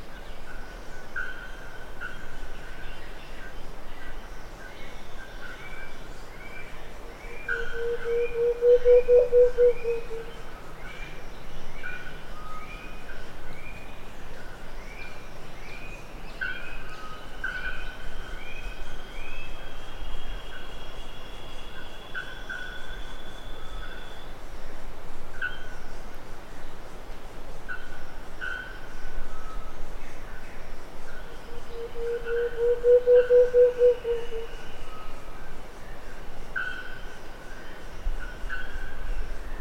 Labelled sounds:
Variegated Antpitta (Grallaria varia)
- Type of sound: song